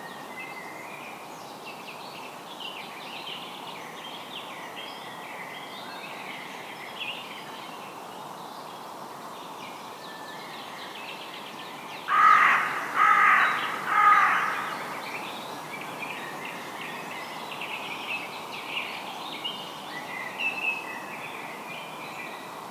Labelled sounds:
Carrion Crow (Corvus corone)
- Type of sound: call